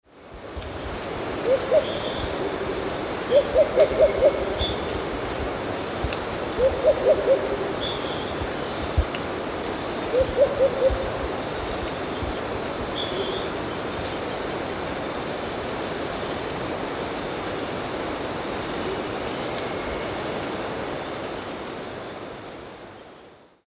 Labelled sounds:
Rufous Motmot (Baryphthengus martii)
- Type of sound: duet
- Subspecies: semirufus
- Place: Pichincha: Río Guaycuyacu, Ecuador
- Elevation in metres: 600
- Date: 2002-07-25 5:57